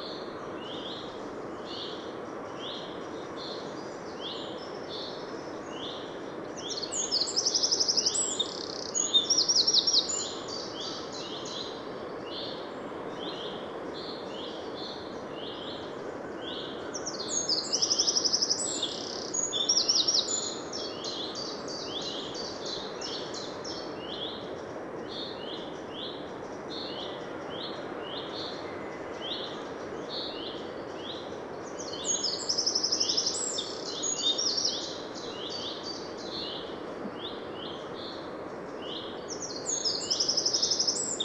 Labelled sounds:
Eurasian Wren (Troglodytes troglodytes)
- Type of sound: song